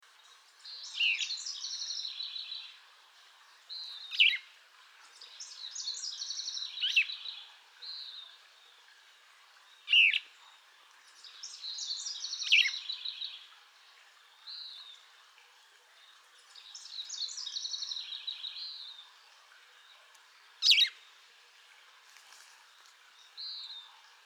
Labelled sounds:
Plumbeous Vireo (Vireo plumbeus)
- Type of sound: song
- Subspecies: plumbeus
- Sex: male
- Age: adult
- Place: Cave Creek Canyon, Middle Fork, Chiricahua Mountains, Cochise County, Arizona, United States
- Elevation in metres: 1600
- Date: 2022-06-05 06:32
- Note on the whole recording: a bird sounding a little odd, emphasizing certain phrases; when seen, it had its mouth full, and may have been nervous about me; interval shortened at 0:32